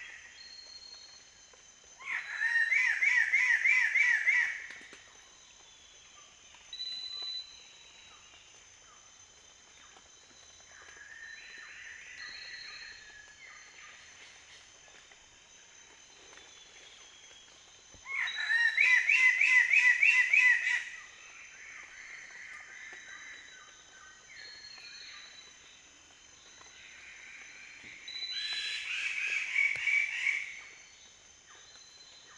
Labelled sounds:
Standardwing (Semioptera wallacii)
- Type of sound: song